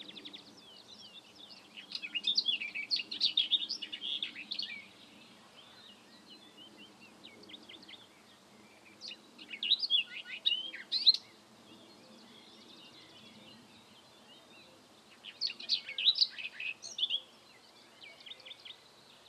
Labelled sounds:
Barred Warbler (Curruca nisoria)
- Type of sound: song